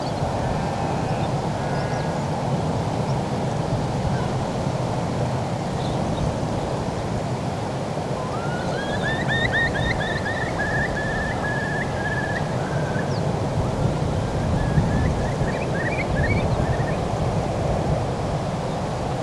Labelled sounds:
Western Yellow Wagtail (Motacilla flava)
- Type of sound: flight call